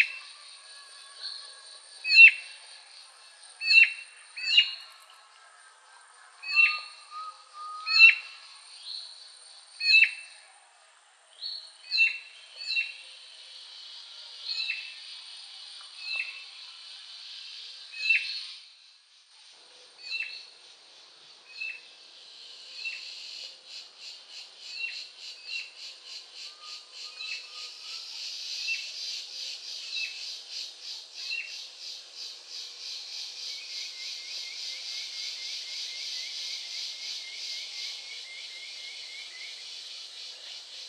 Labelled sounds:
Hauxwell's Thrush (Turdus hauxwelli)
- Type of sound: song